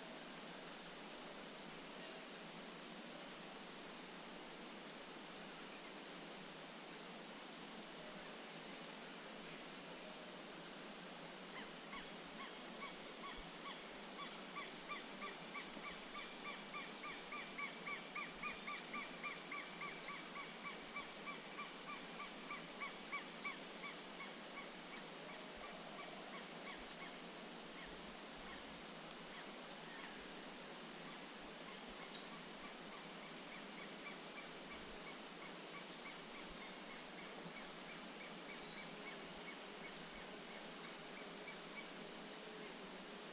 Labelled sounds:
Grey Pileated Finch (Coryphospingus pileatus)
- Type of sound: call